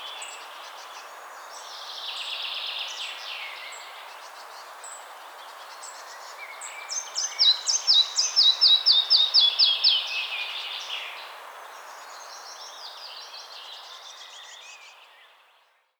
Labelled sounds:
Red-breasted Flycatcher (Ficedula parva)
- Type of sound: song